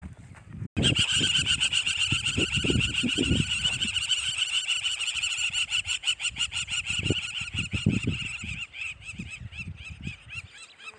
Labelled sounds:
Crowned Lapwing (Vanellus coronatus)
- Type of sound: flight call
- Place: kwakilusu, oloitoktok, Kenya
- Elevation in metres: 1400
- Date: 2020-05-27
- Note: several birds in cultivated field